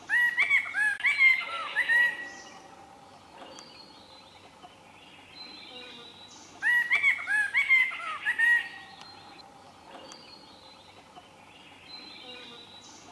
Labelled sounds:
Nilgiri Laughingthrush (Montecincla cachinnans)
- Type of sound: song
- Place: Kundah, Nilgiris, Tamil Nadu, India
- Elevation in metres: 1900
- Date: 2012-04-07 08:00